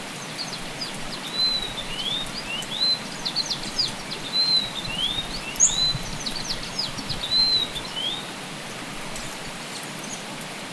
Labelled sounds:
Azure-shouldered Tanager (Thraupis cyanoptera)
- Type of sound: song
- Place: Sítio Virtuoso, Nova Friburgo, Rio de Janeiro, Brazil
- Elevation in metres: 1200
- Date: 2022-12-30 09:00